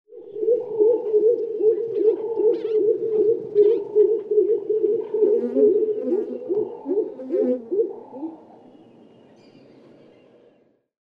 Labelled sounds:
Speckled Pigeon (Columba guinea)
- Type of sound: song
- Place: Erongo Wilderness Lodge, Namibia
- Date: 2016-11-12 8:00